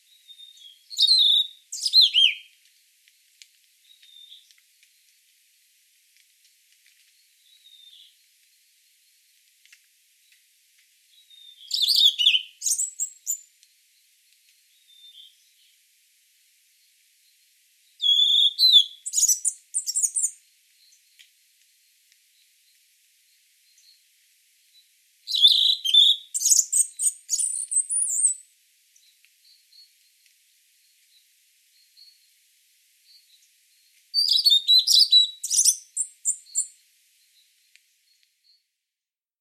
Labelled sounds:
Andean Slaty Thrush (Turdus nigriceps)
- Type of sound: song
- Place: Reserva Bosque Hanne, Utuana, Loja, Ecuador
- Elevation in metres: 1400
- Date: 2015-01-16 14:30